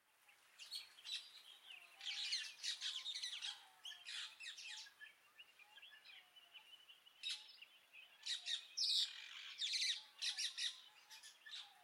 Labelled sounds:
Rose-ringed Parakeet (Psittacula krameri)
- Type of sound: song
- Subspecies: krameri
- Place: Guereo, Thiès, Senegal
- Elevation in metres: 0
- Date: 2016-03-19 07:00